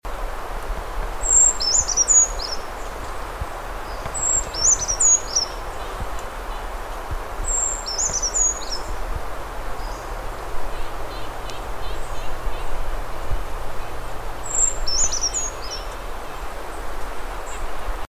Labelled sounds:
Brown Creeper (Certhia americana)